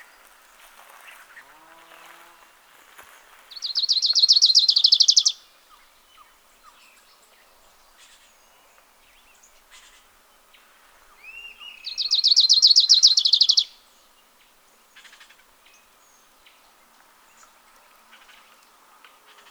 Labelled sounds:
Grace's Warbler (Setophaga graciae)
- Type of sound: song